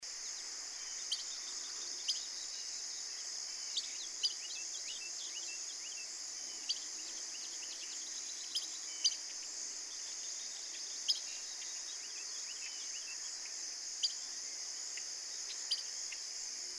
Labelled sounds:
Solitary Sandpiper (Tringa solitaria)
- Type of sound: alarm call
- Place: Whitemarsh (near Fort Washington), Montgomery County, Pennsylvania, United States
- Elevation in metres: 50
- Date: 2015-08-09 07:00